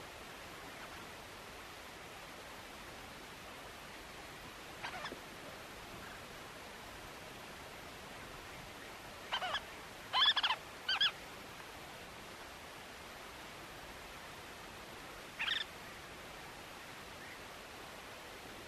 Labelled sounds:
Collared Pratincole (Glareola pratincola)